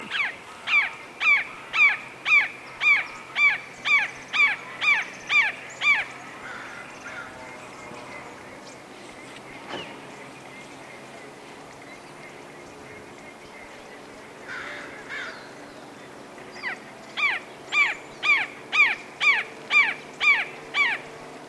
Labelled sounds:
Red-shouldered Hawk (Buteo lineatus)
- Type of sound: call
- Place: Bonelli Park, North shore, Los Angeles County, California, United States
- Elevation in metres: 280
- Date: 2017-01-15 10:57
- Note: Recorded while the hawk was perched only about 10 meters above me. The location was in a suburban park with a large lake. Equipment: Sony PCM-M10 recorder and a Sennheiser MKE400 microphone. Edits: trimmed at both ends